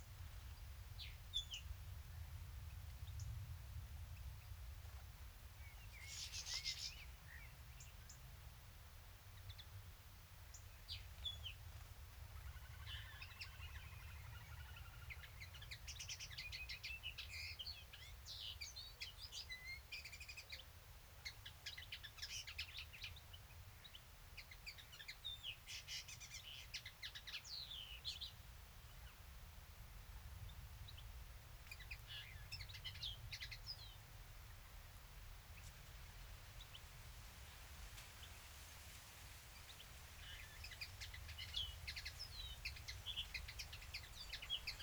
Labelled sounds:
Common Linnet (Linaria cannabina)
- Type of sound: song